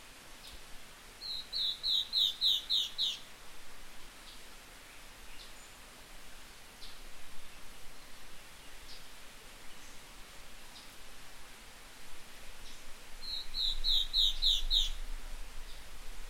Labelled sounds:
Star-throated Antwren (Rhopias gularis)
- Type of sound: song
- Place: Rio Bonito de Baixo - Nova Friburgo - RJ, Brazil
- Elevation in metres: 850
- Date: 2015-08-16 12:00